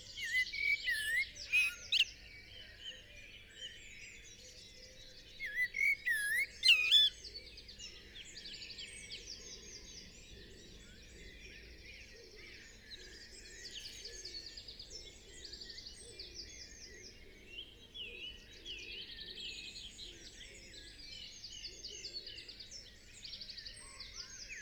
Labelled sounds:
Common Blackbird (Turdus merula)
- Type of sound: song